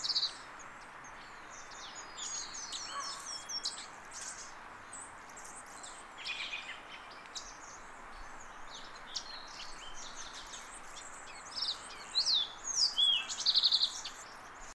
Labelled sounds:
Sooty Fox Sparrow (Passerella unalaschcensis)
- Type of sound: song